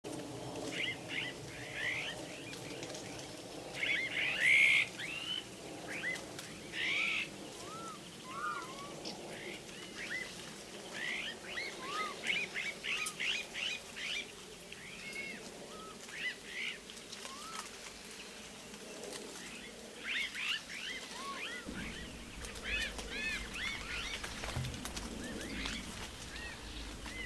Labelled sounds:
Iberian Magpie (Cyanopica cooki)
- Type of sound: call
- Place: arroyo algarbe, hinojos, huelva, andalucía, Spain
- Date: 2016-01-14